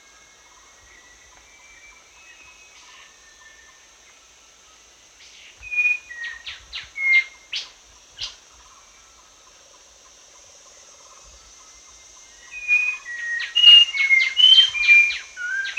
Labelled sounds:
Sooty-capped Babbler (Malacopteron affine)
- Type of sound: song